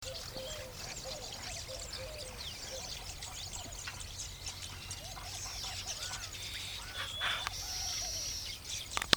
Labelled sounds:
Baya Weaver (Ploceus philippinus)
- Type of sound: song
- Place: saldi poan amreli gujarat india, India
- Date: 2011-09-04